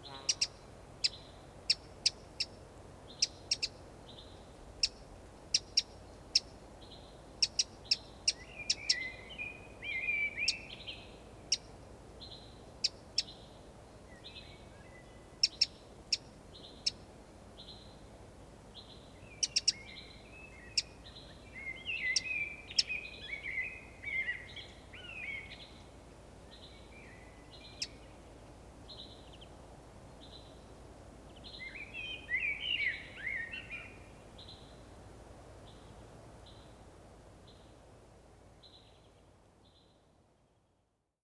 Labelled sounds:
Eurasian Wren (Troglodytes troglodytes)